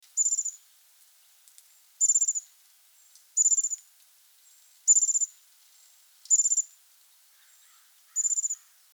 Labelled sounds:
American Bushtit (Psaltriparus minimus)
- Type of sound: song
- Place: Lafayette, Boulder, Colorado, United States
- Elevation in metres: 1600
- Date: 2015-03-06 08:33
- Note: Counter-singing American Bushtits on South Fork Drive, Lafayette, Boulder County, Colorado. One bird is fairly close, the other rather distant. These are the same birds as in XC215757 and XC215759